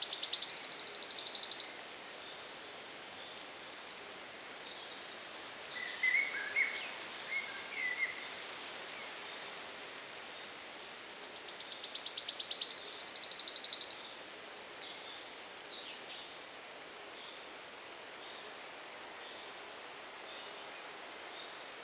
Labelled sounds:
Wood Warbler (Phylloscopus sibilatrix)
- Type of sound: song